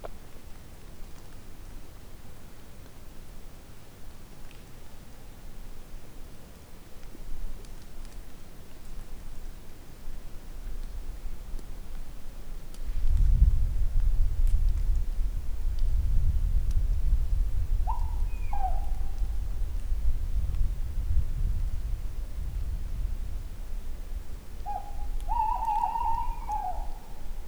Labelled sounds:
Tawny Owl (Strix aluco)
- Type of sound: song